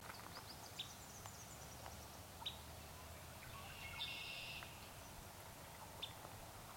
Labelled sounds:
Alder Flycatcher (Empidonax alnorum)
- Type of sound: call
- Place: Douro-Dummer (near Harcourt), Peterborough County, Ontario, Canada
- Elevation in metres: 240
- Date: 2015-06-04 08:00
- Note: This sounded to me like an Alder Flycatcher calling but I am not sure if I am biased because I know they are at this location. Calling from edge of marsh. Mix of shrubs and evergreen in area